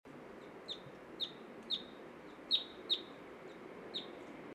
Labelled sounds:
Red Crossbill (Loxia curvirostra)
- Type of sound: flight call
- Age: adult
- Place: Great Britain, Highland Council, Scotland, United Kingdom
- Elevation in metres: 0
- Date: 2020-12-01 14:08